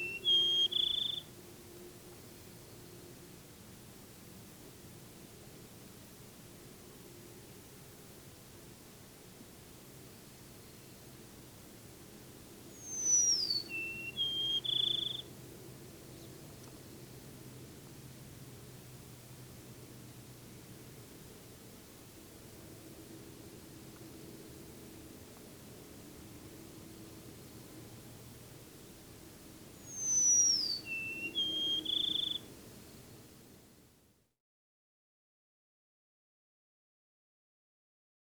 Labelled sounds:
Golden-crowned Sparrow (Zonotrichia atricapilla)
- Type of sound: song